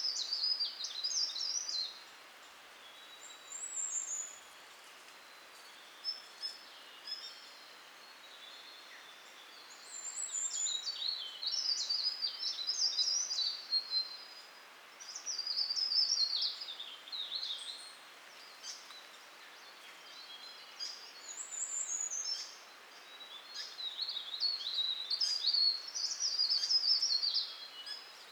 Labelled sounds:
Mountain Leaf Warbler (Phylloscopus trivirgatus)
- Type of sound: song